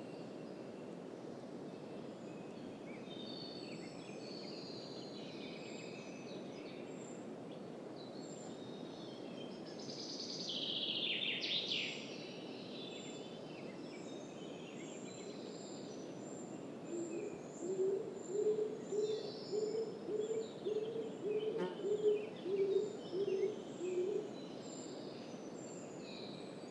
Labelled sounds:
Stock Dove (Columba oenas)
- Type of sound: song